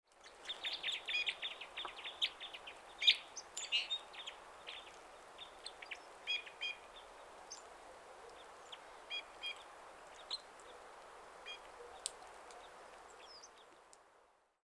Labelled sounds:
Two-barred Crossbill (Loxia leucoptera)
- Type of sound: call
- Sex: male
- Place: Gmina Lipowiec Kościelny, mławski, mazowieckie, Poland
- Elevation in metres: 160
- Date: 2014-03-05 12:30